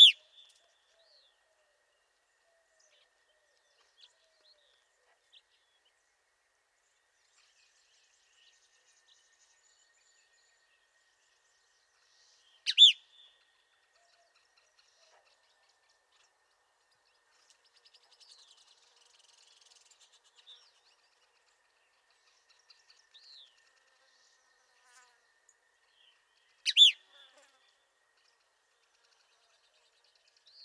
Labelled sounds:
Cassin's Kingbird (Tyrannus vociferans)
- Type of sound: call